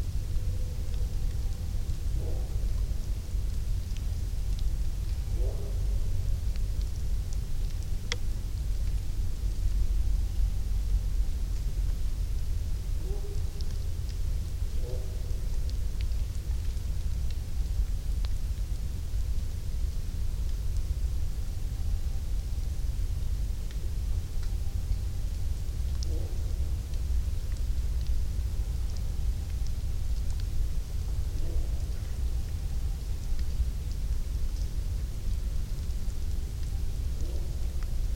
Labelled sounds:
Ural Owl (Strix uralensis)
- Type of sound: song